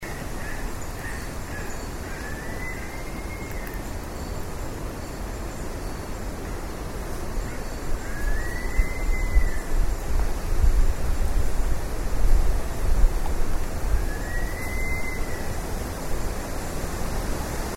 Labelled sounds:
Green-backed Kingfisher (Actenoides monachus)
- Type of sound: call
- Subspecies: monachus
- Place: Sulawesi: Tangkoko lowlands, Indonesia
- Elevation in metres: 5
- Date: 2011-08-25 18:00